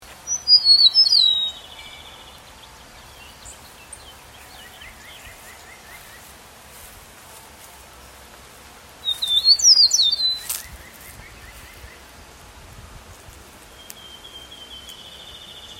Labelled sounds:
Eastern Meadowlark (Sturnella magna)
- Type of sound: song
- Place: Tama (near Burlington), Des Moines, Iowa, United States
- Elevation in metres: 220
- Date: 2019-03-03 11:30
- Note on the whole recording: Male singing about 50ft away atop a locust tree on edge of tall grass prairie